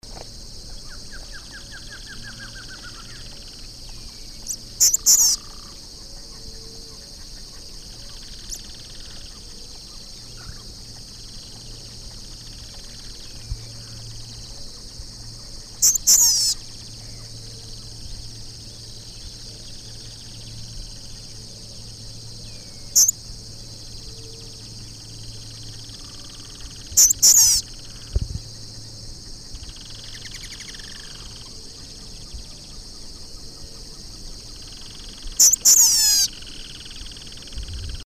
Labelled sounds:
Yellowish Pipit (Anthus lutescens)
- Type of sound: call
- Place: Piracicaba, São Paulo, Brazil
- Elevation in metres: 460
- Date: 2013-02-22 08:30